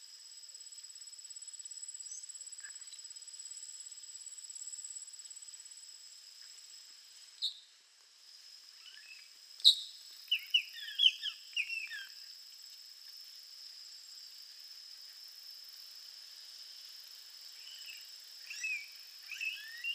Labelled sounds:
Chalk-browed Mockingbird (Mimus saturninus)
- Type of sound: call